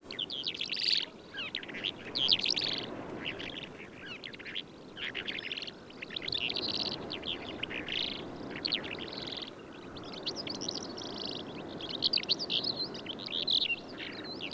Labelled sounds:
Calandra Lark (Melanocorypha calandra)
- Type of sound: song
- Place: Moraleja de Mata Cabras, Avila Province, Spain
- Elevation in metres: 800
- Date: 2013-03-30 18:12